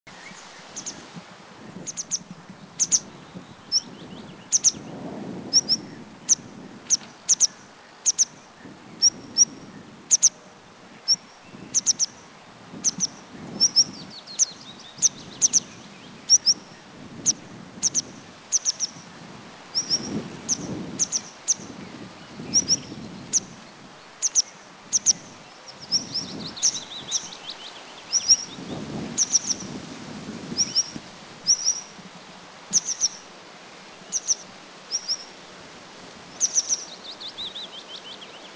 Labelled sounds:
Grey Wagtail (Motacilla cinerea)
- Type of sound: call
- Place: Viersel, Antwerp, Flanders, Belgium
- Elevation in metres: 10
- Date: 2010-05-15 08:00